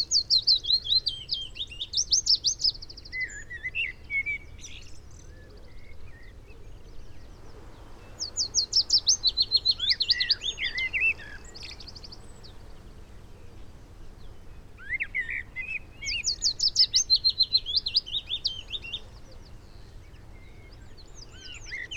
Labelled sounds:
Willow Warbler (Phylloscopus trochilus)
- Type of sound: song